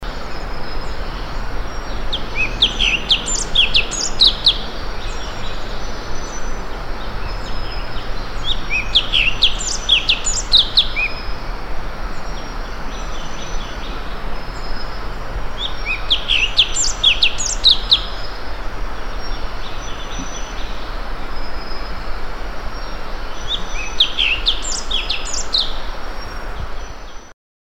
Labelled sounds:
Orange-bellied Leafbird (Chloropsis hardwickii)
- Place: Shemgang, Bhutan
- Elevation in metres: 1200
- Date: 2010-01-05